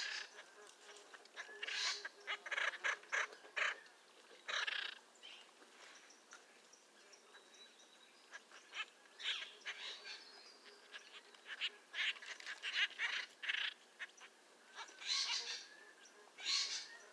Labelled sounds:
Acorn Woodpecker (Melanerpes formicivorus)
- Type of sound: call